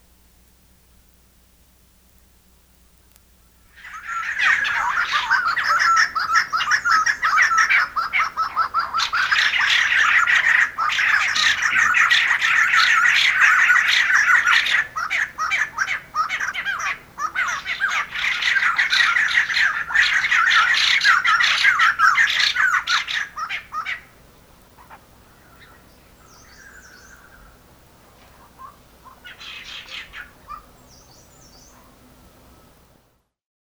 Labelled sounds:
White-crested Laughingthrush (Garrulax leucolophus)
- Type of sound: call